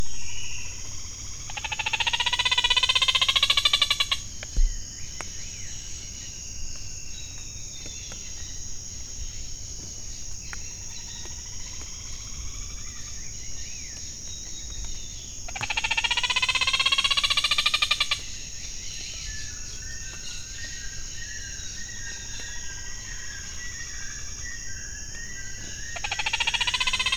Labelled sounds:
Peruvian Recurvebill (Syndactyla ucayalae)
- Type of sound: song
- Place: CICRA, Madre de Dios, PE, Bolivia
- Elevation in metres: 350
- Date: 2006-09-13 06:42
- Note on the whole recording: track T1105. Habitat: Bamboo. Perch height: 4m. Distance to observer: 6m. Id-ed by: Voice. Sex of main vocalizer: ?. Number vocalizing: 2